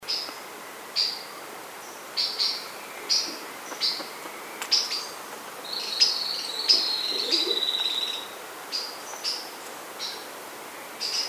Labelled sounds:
Rufous-breasted Leaftosser (Sclerurus scansor)
- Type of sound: call, song
- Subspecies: scansor
- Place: Estrada da Graciosa, Paraná state, Brazil
- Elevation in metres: 850
- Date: 2002-07-03 08:38